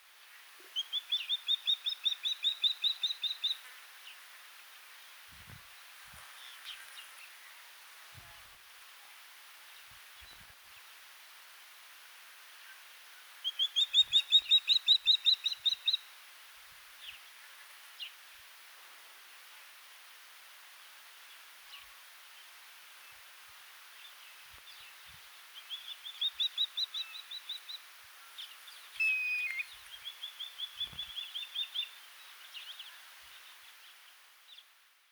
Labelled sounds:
Gabar Goshawk (Micronisus gabar)
- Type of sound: call
- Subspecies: niger
- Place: Kollo, Tillabéri, Niger
- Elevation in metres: 180
- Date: 2018-06-30 10:30
- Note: One of two birds calling frequently, while perched and (in this recording) in flight